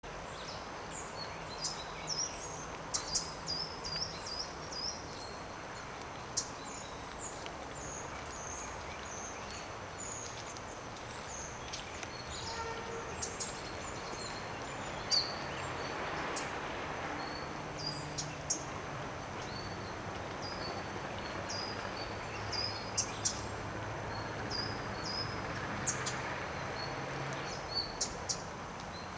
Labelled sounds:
Short-toed Treecreeper (Certhia brachydactyla)
- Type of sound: call
- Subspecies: rossocaucasica
- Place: Abchasia, Pizunda, Georgia
- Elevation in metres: 80
- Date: 2014-08-20 07:00